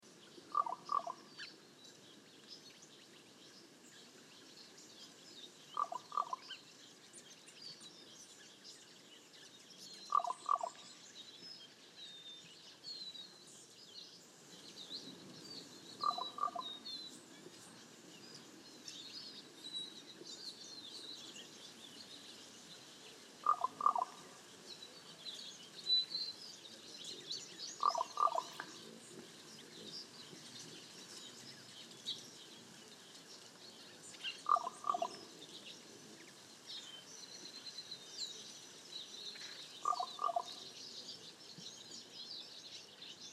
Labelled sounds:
Northern Raven (Corvus corax)
- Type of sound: call
- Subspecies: sinuatus
- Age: adult
- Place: Portal, Arizona, United States
- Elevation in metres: 1400
- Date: 2019-09-10 09:00
- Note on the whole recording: pair, more distant bird gave some guttural calls and the closer bird switching from clicking calls to regular calls; interval shortened at 3:18